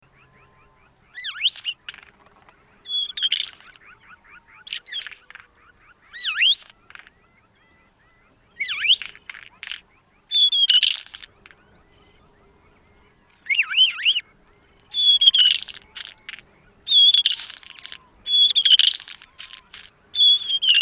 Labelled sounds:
Isabelline Wheatear (Oenanthe isabellina)
- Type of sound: song
- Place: Soda Plain, Ethiopia
- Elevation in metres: 1500
- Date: 2015-01-06 08:20
- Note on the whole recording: natural vocalization; song from a bird perched about 1m off the ground in somewhat grazed, open savanna